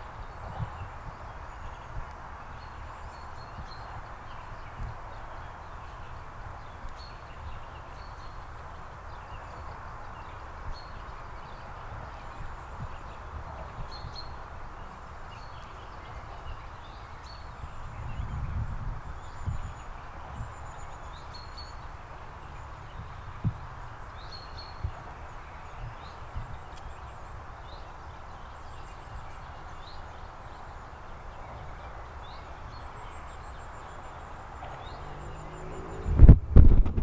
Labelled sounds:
Common Chaffinch (Fringilla coelebs)
- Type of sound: alarm call